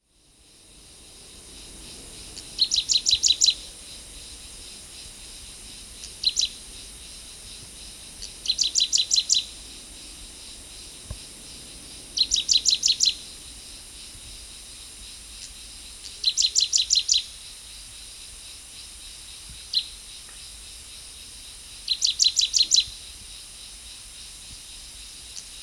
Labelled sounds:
Rufescent Prinia (Prinia rufescens)
- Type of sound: song
- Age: adult
- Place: Telekom Loop, Fraser's Hill, Pahang, Malaysia
- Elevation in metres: 1300
- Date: 2022-06-21 12:45